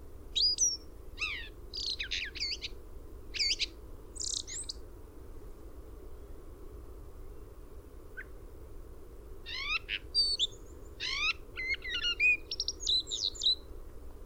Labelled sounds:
Common Blackbird (Turdus merula)